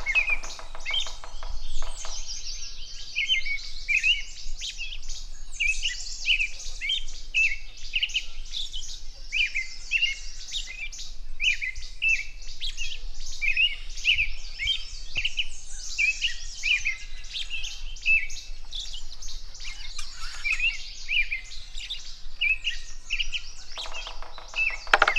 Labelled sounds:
Yellow-bellied Sapsucker (Sphyrapicus varius)